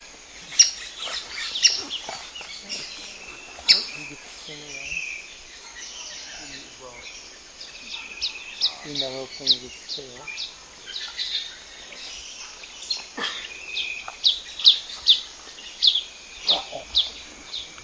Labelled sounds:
Scaly-breasted Honeyeater (Lichmera squamata)
- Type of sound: call, song
- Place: Damar Island, Southwest Maluku, Indonesia
- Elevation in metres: 320
- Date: 2014-10-16 10:00